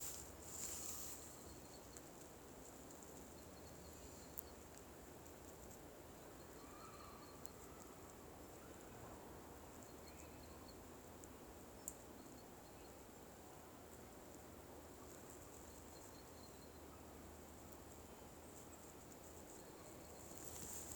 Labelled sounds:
Common Blackbird (Turdus merula)
- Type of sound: call
- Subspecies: merula
- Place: Katowice Voivodeship (near Katowice), Katowice, Województwo Śląskie, Poland
- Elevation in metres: 260
- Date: 2023-11-28 14:15
- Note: Calling from a swamp